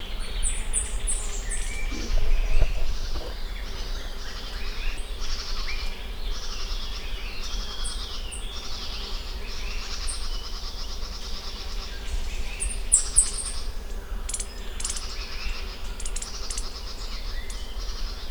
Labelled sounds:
Spectacled Tetraka (Xanthomixis zosterops)
- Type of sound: call
- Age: adult
- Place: Bemanevika, Bealanana District, Mahajanga Province, Madagascar
- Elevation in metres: 1600
- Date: 2020-12-02 08:55